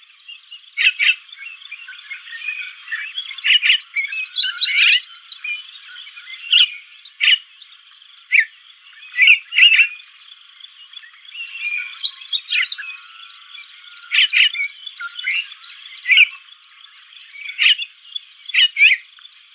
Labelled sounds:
Violet-backed Starling (Cinnyricinclus leucogaster)
- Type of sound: call
- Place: Klerksdorp, Southern DC, North West, South Africa
- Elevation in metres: 1400
- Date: 2018-01-11 05:30
- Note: Some calls made by bird perched on top of thorn tree